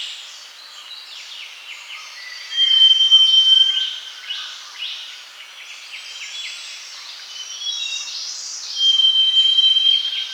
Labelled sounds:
Green Cochoa (Cochoa viridis)
- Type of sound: song